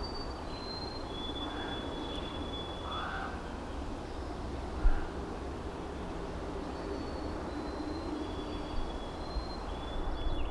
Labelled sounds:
White-throated Sparrow (Zonotrichia albicollis)
- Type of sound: song